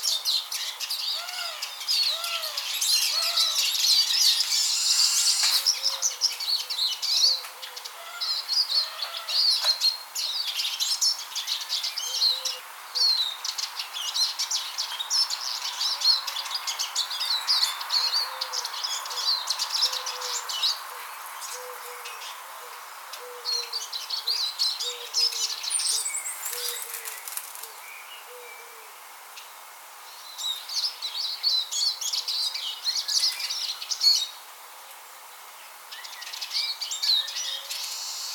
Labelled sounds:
Eurasian Siskin (Spinus spinus)